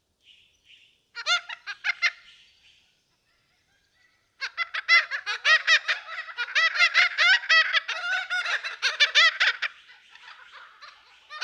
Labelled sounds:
Maroon-fronted Parrot (Rhynchopsitta terrisi)
- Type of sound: call